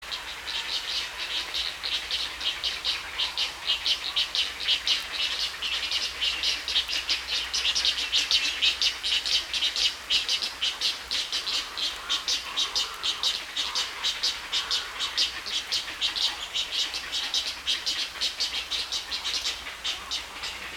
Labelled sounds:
Grey Heron (Ardea cinerea)
- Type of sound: begging call, call
- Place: Kilemarskiy Rayon, Mari El Republic, Russian Federation
- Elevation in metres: 60
- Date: 2020-06-18 05:00